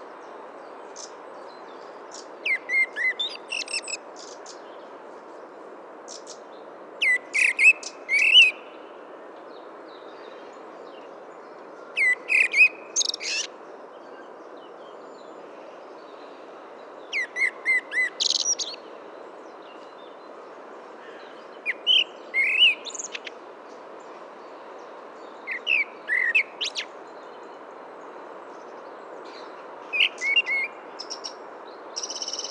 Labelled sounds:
Common Blackbird (Turdus merula)
- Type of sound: song